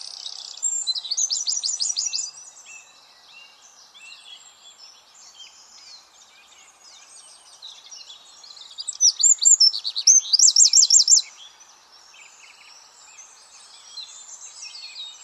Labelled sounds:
Eurasian Wren (Troglodytes troglodytes)
- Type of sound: song